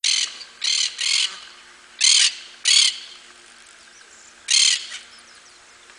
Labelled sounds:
Monk Parakeet (Myiopsitta monachus)
- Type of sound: flight call, song
- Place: Cotiporã, Rio Grande do Sul, Brazil
- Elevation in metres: 360
- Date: 2012-07-09 14:37